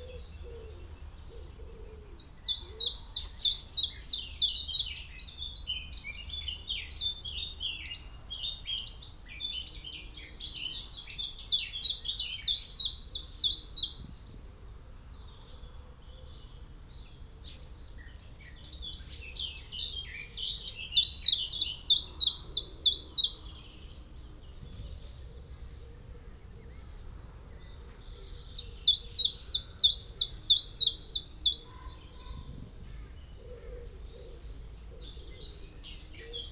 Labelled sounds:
Common Chiffchaff (Phylloscopus collybita)
- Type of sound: song